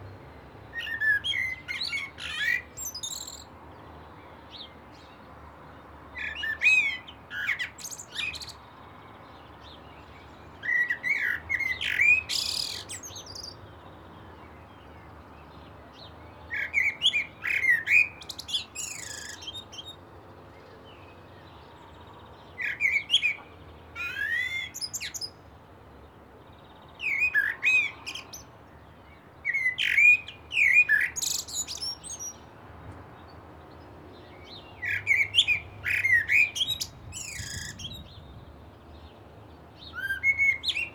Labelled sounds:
Common Blackbird (Turdus merula)